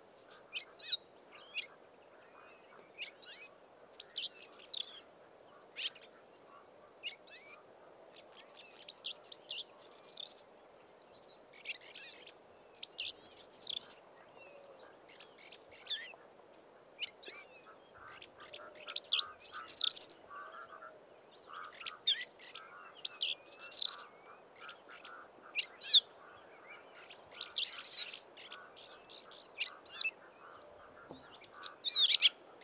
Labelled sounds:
Fiscal Flycatcher (Melaenornis silens)
- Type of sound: song